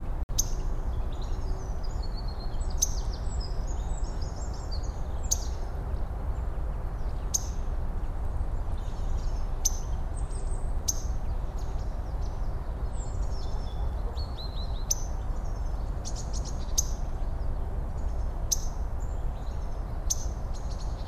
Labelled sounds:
Hawfinch (Coccothraustes coccothraustes)
- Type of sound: call
- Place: Dahme-Spreewald (near Heidesee), Brandenburg, Germany
- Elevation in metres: 30
- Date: 2014-08-05 06:30